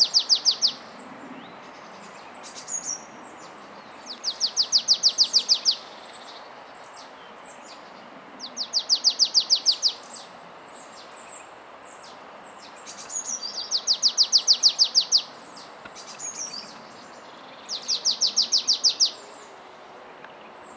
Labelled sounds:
Marsh Tit (Poecile palustris)